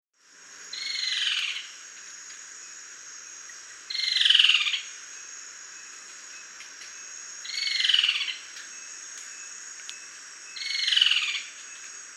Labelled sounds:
Buff-throated Foliage-gleaner (Automolus ochrolaemus)
- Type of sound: song
- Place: Braulio Carrillo NP, Quebrada Gonzalez HQ, Las Palmas trail, Heredia, Costa Rica
- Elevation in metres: 500
- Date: 2010-03-15 10:40